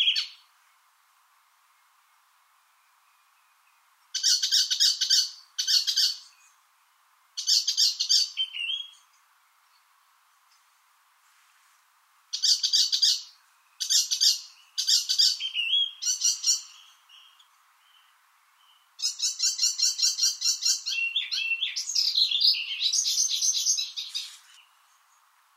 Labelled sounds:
Icterine Warbler (Hippolais icterina)
- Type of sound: song